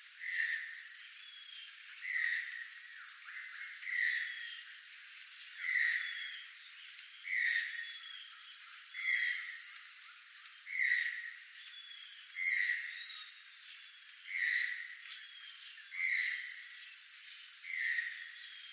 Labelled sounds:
White-chinned Sapphire (Chlorestes cyanus)
- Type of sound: song